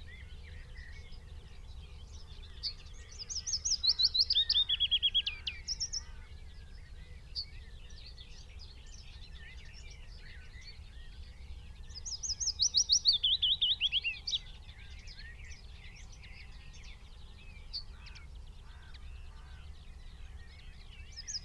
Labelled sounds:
Willow Warbler (Phylloscopus trochilus)
- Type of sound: song